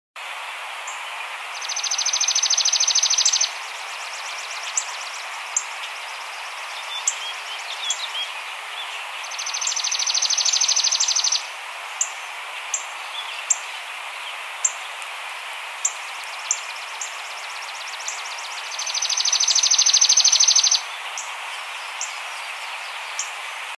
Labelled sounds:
Chipping Sparrow (Spizella passerina)
- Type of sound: song
- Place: Morton Arboretum, DuPage County, Illinois, United States
- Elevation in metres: 220
- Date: 2016-04-23 07:51
- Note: Same individual as in XC313467